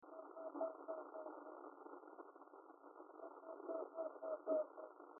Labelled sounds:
Whiskered Screech Owl (Megascops trichopsis)
- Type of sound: song
- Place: Lagunillas, Santiago, Nuevo Leon, Mexico
- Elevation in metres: 2100
- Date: 2022-05-03 22:34